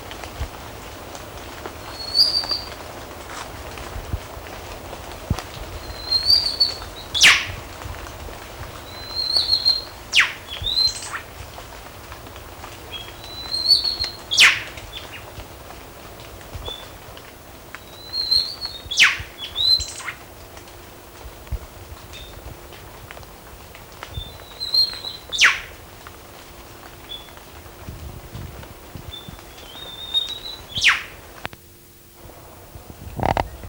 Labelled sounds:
Tongan Whistler (Pachycephala jacquinoti)
- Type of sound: song
- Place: Mount Talau National Park, Vava'u Island, Tonga
- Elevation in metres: 35
- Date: 2010-09-12
- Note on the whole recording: Male - response to playback